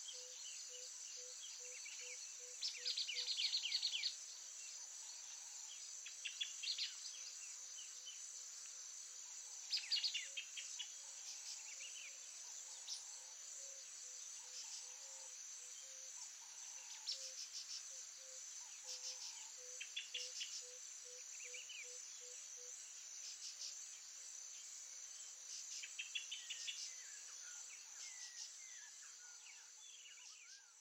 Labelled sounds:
White-chinned Prinia (Schistolais leucopogon)
- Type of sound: song